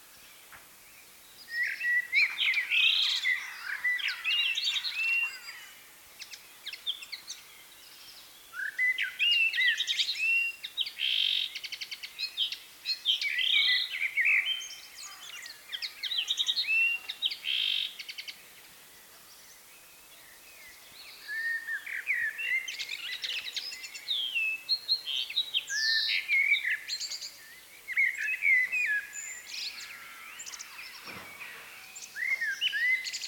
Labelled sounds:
Common Linnet (Linaria cannabina)
- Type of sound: song